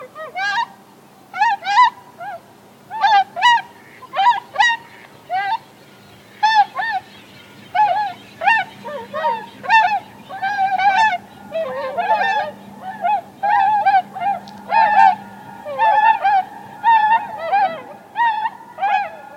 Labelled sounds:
Tundra Swan (Cygnus columbianus)
- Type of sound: call, flight call
- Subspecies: bewickii
- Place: Essen, Antwerpen, Vlaanderen, Belgium
- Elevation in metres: 20
- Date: 2020-12-08 09:00